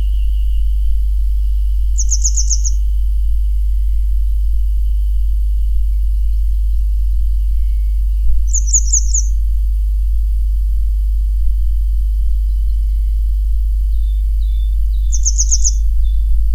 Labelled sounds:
Grey Wagtail (Motacilla cinerea)